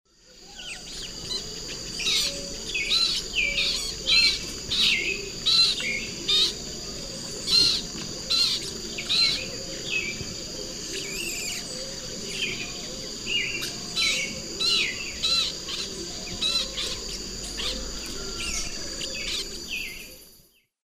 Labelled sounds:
Riparian Parrotlet (Forpus crassirostris)
- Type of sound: begging calls
- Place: Napo: Archidona, Ecuador
- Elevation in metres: 600